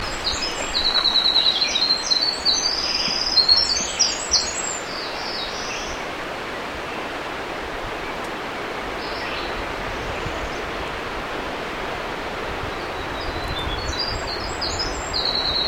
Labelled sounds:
Winter Wren (Troglodytes hiemalis)
- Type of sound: song
- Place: Katahdin Woods & Waters National Monument, Swift Brook Road, Penobscot County, Maine, United States
- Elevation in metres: 200
- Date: 2017-06-14 07:43
- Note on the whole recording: Recorded along the edge of Swift Brook Road east of the fork to Lunksoos Camps/Sandbank Campsite. Mixed hardwood forest with swampy areas. Equipment: Sony PCM-M10 recorder and a Sennheiser ME67 microphone. Edits to the file: trimmed and normalized to -3 dB